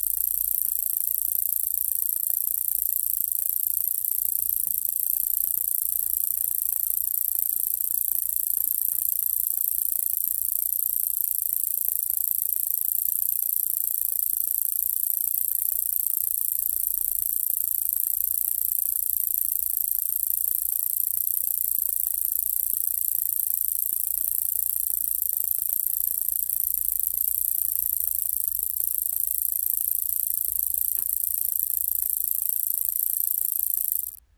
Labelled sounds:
Heath Bushcricket (Gampsocleis glabra)
- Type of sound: calling song